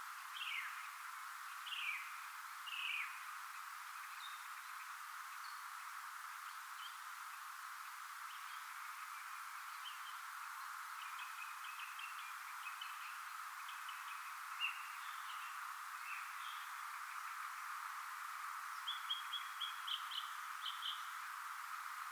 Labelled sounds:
Song Thrush (Turdus philomelos)
- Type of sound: song